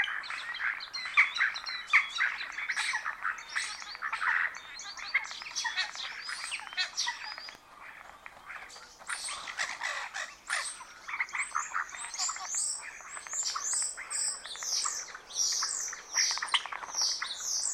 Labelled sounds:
Common Starling (Sturnus vulgaris)
- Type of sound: song